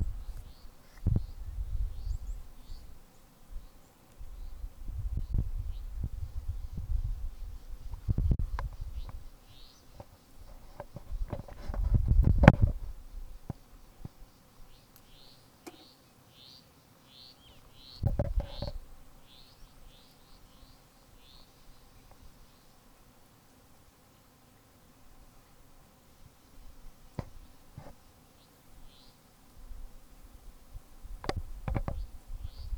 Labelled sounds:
Pale Batis (Batis soror)
- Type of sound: call